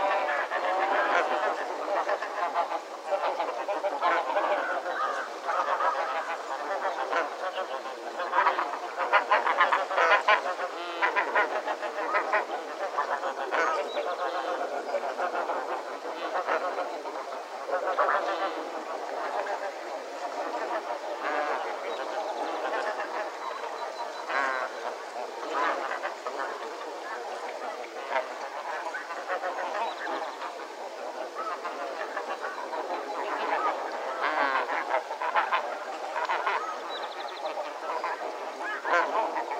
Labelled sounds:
Snow Goose (Anser caerulescens)